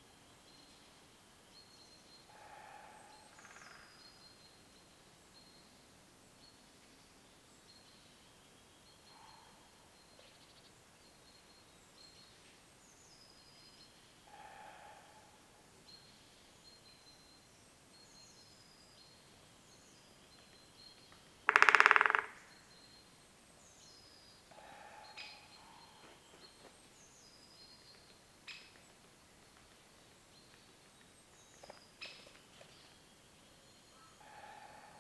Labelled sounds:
Great Spotted Woodpecker (Dendrocopos major)
- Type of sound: drumming